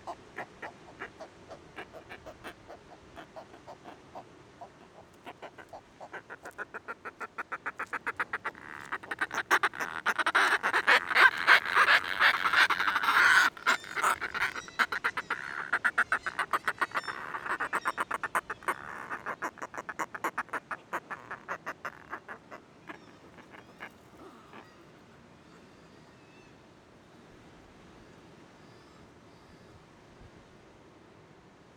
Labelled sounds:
Northern Fulmar (Fulmarus glacialis)
- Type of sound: call